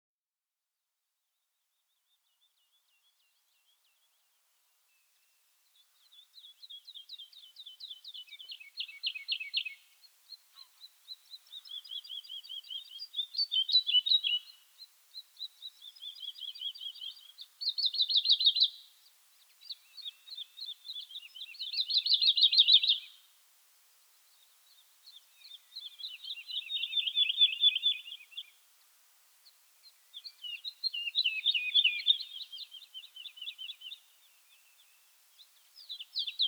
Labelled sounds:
Woodlark (Lullula arborea)
- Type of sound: song
- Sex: male
- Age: adult
- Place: Herikhuizerveld (Posbank), Rheden, Netherlands
- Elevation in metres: 70
- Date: 2023-04-28 07:56